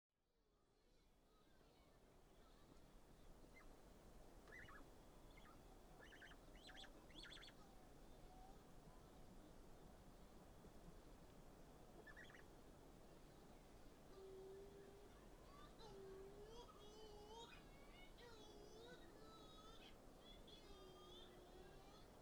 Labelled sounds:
Scopoli's Shearwater (Calonectris diomedea)
- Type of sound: begging call, call
- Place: Linosa, Italy
- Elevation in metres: 40
- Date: 2015-10-12 23:00